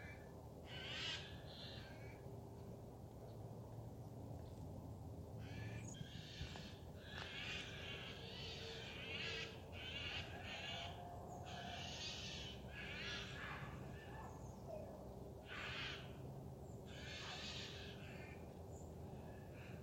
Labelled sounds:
Eurasian Jay (Garrulus glandarius)